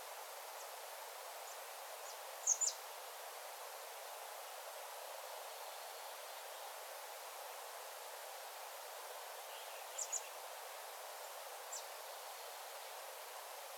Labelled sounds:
Marsh Tit (Poecile palustris)
- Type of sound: call